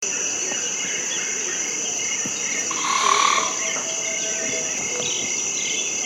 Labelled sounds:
Rufous-sided Broadbill (Smithornis rufolateralis)
- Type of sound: song
- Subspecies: rufolateralis
- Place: Kakum National Park, Ghana
- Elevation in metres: 170
- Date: 2013-02-22